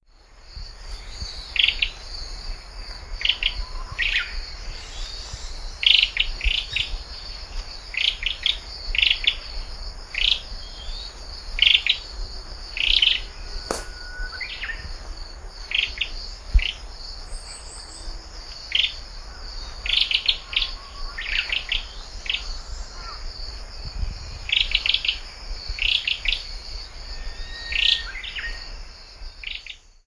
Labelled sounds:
Okinawa Robin (Larvivora namiyei)
- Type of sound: call
- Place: Fushigawa Dam area, Okinawa Prefecture, Japan
- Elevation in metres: 140
- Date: 2014-08-26 06:00